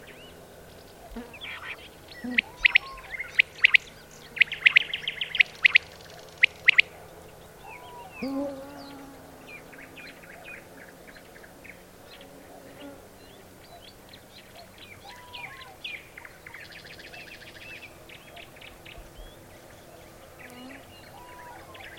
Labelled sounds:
Common Quail (Coturnix coturnix)
- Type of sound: song
- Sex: male
- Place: Gmina Wyszki, bielski, podlaskie, Poland
- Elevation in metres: 120
- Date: 2016-05-27 21:00